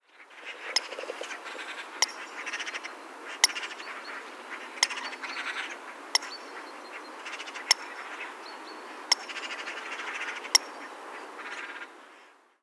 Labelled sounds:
Eurasian Coot (Fulica atra)
- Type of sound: call
- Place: Tychy, Tychy, śląskie, Poland
- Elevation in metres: 260
- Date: 2020-03-02 16:25
- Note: City park with ponds. High pass filter 300 Hz 48 dB, ZOOM H1n